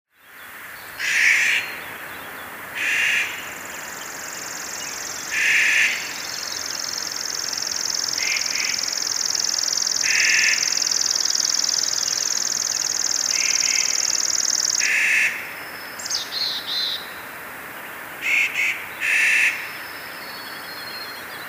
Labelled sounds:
Clark's Nutcracker (Nucifraga columbiana)
- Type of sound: call
- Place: Grand Teton National Park, Lupine Meadows Trail, Teton County, Wyoming, United States
- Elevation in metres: 2100
- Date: 2015-06-01 08:41
- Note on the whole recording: not seen calling, a number of them were present